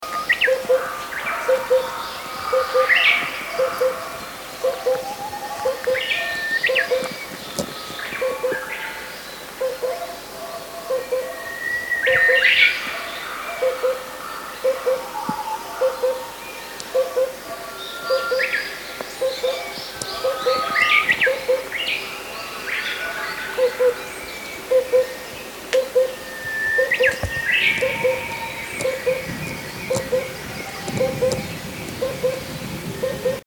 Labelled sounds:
Oriental Cuckoo (Cuculus optatus)
- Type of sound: call
- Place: Hachijojima, Izu Islands, Japan
- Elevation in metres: 10
- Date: 2000-01-05
- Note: bird calling from tree at base of hills surrounding a rice paddy. Unfiltered etc. [Often split as Horsfield's Cuckoo, based on vocal differences]